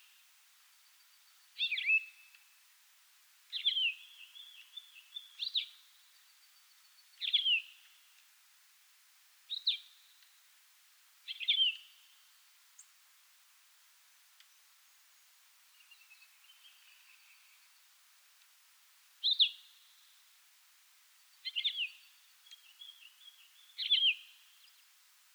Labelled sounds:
Cassin's Finch (Haemorhous cassinii)